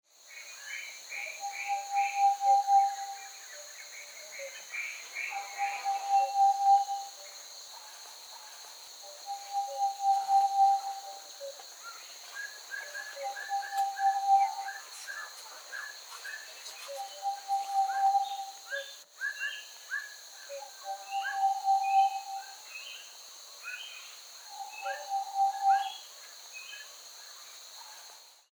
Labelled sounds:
Lowland Sooty Boubou (Laniarius leucorhynchus)
- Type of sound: song
- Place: Kirimia, Semuliki National Park, Bundibugyo, Western Region, Uganda
- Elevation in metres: 700
- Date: 2015-03-07 08:42